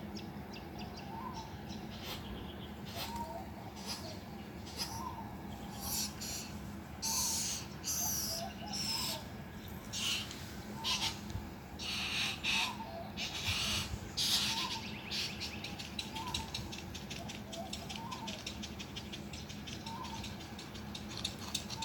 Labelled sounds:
Great Bowerbird (Chlamydera nuchalis)
- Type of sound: song